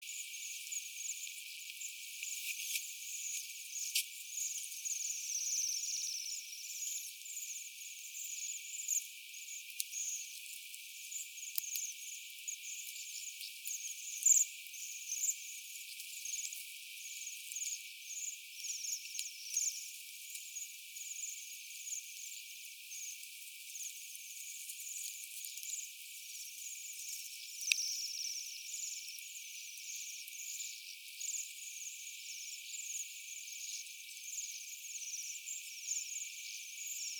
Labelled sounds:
Bohemian Waxwing (Bombycilla garrulus)
- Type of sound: song
- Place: Cheboksary, gorod Cheboksary, Chuvashskaya Respublika, Russian Federation
- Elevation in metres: 70
- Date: 2014-03-18 15:00